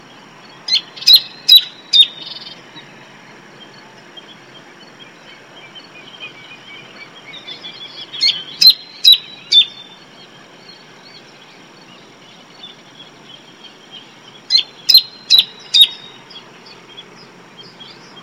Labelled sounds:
Freckle-breasted Thornbird (Phacellodomus striaticollis)
- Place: Laguna del Diario, Maldonado, Uruguay
- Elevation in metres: 5
- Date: 2012-02-29